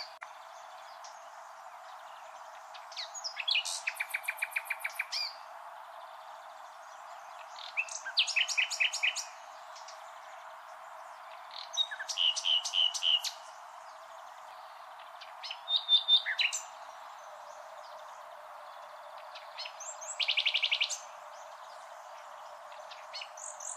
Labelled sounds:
Common Nightingale (Luscinia megarhynchos)
- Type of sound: song